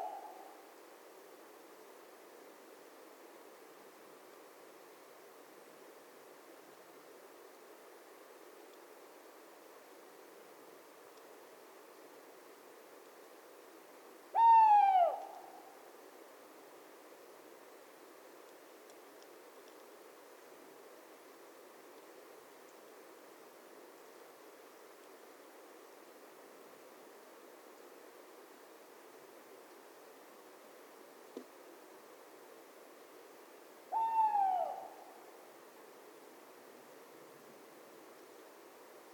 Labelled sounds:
Tawny Owl (Strix aluco)
- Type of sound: song